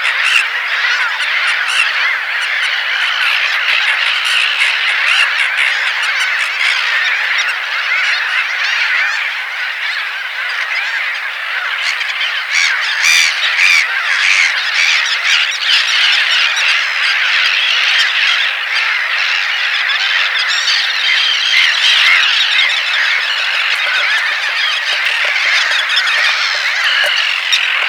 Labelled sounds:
Common Tern (Sterna hirundo)